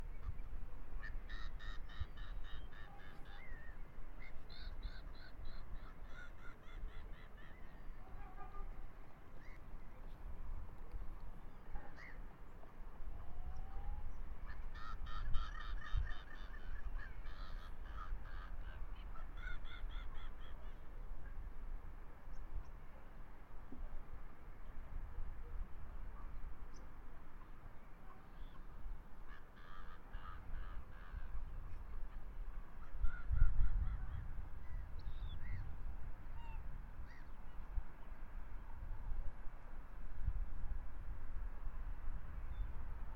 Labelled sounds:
Slender-billed Gull (Chroicocephalus genei)
- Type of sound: call
- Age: adult
- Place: Olhão, Olhão, Faro, Portugal
- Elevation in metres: 0
- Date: 2020-03-11 17:00
- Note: Group of 12-15. Resting and 2 times copulating ( no in the record time). with other gulls, and waders